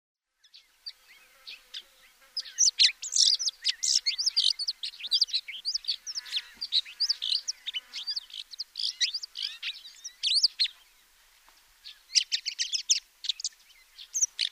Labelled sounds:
Red-tailed Shrike (Lanius phoenicuroides)
- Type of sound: song
- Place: Sogety Valley, Kazakhstan
- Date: 2023-05-19 16:30